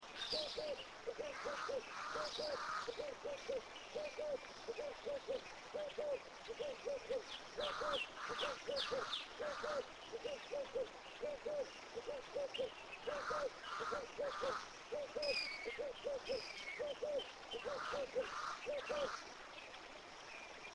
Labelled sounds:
Red-eyed Dove (Streptopelia semitorquata)
- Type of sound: song
- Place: Botanical Gardens, University of Ghana, Accra, Ghana
- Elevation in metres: 70
- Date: 2013-06-29 07:00